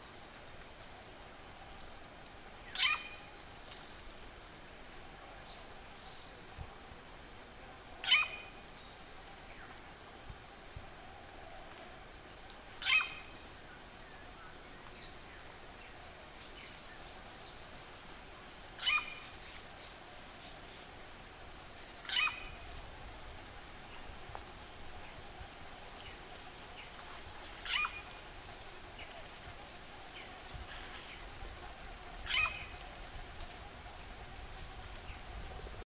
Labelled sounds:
Racket-tailed Treepie (Crypsirina temia)
- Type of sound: call